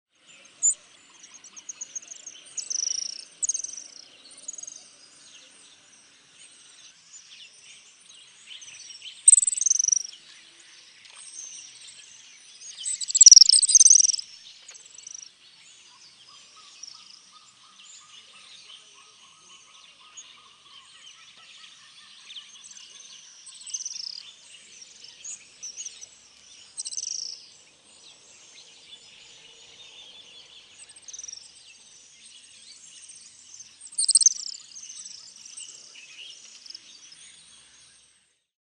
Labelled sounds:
Little Swift (Apus affinis)
- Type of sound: call
- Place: Farasutu Forest, Gambia
- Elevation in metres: 10
- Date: 2018-06-20 10:00